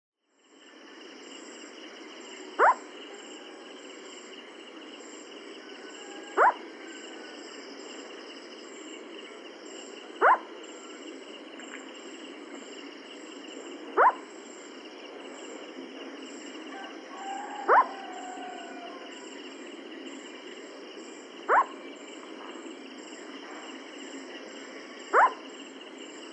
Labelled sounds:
Indian Scops Owl (Otus bakkamoena)
- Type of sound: song
- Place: Tissamaharama area, Sri Lanka
- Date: 2016-03-28 5:00